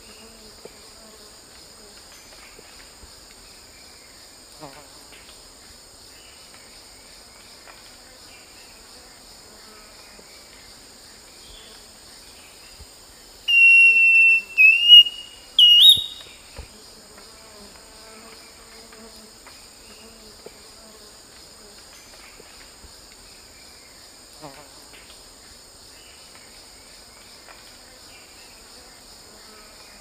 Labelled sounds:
Brown-winged Schiffornis (Schiffornis turdina)
- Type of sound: song